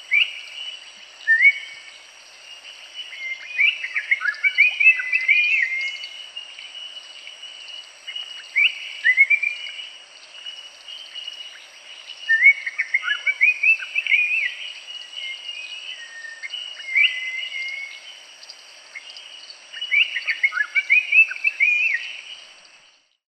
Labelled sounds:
Black-capped Bulbul (Rubigula melanicterus)
- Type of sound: song